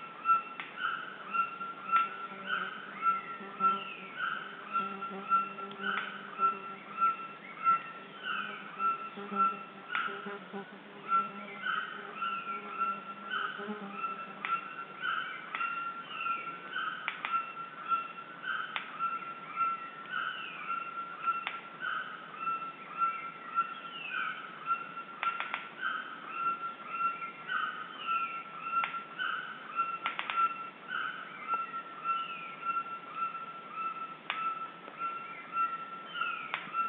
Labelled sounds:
Scaled Ground Cuckoo (Neomorphus squamiger)